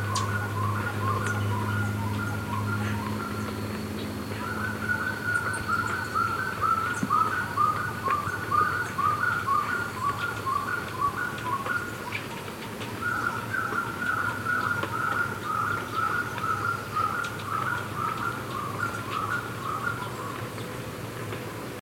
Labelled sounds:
Rufous-fronted Wood Quail (Odontophorus erythrops)
- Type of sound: song